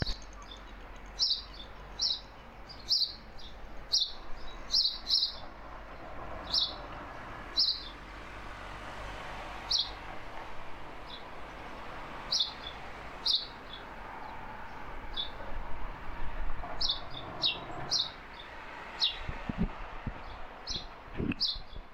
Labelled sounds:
House Sparrow (Passer domesticus)
- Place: Portimão, Portimão, Faro, Portugal
- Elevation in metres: 10
- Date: 2022-05-21 10:30